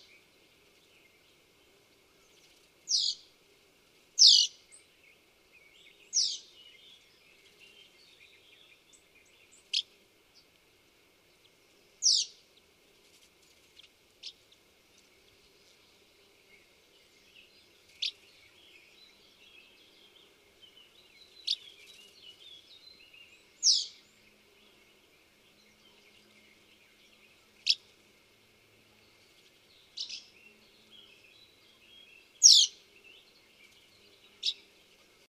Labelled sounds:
Common House Martin (Delichon urbicum)
- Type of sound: call